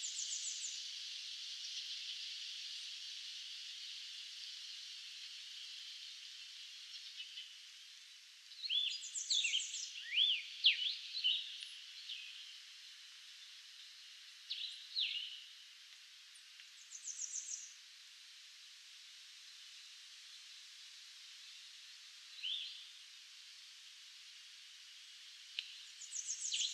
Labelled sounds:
Blue-headed Vireo (Vireo solitarius)
- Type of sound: song